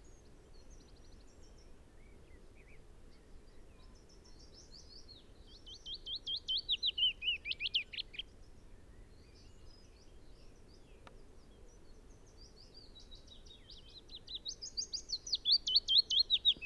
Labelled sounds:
Willow Warbler (Phylloscopus trochilus)
- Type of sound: song